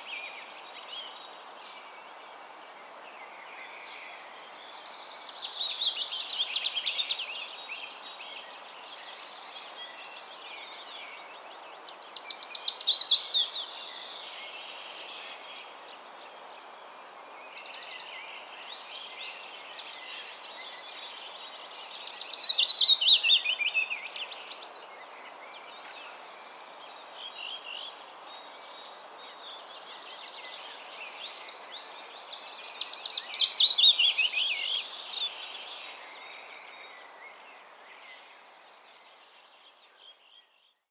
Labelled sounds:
Willow Warbler (Phylloscopus trochilus)
- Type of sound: song